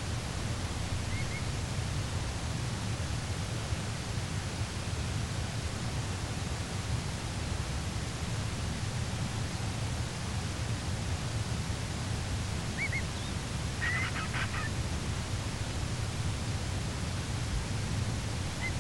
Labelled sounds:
Eurasian Whimbrel (Numenius phaeopus)
- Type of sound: nocturnal flight call
- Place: Tory Island, County Donegal, County Donegal, Ireland
- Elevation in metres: 10
- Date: 2021-09-06 03:00